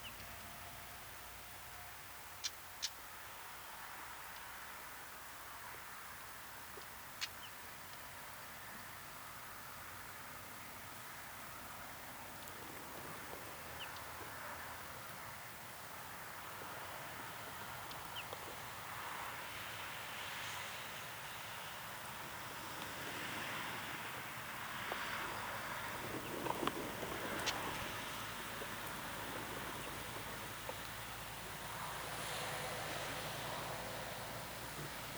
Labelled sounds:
Booted Warbler (Iduna caligata)